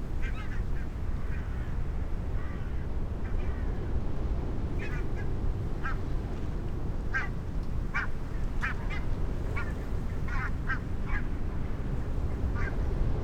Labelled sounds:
Barnacle Goose (Branta leucopsis)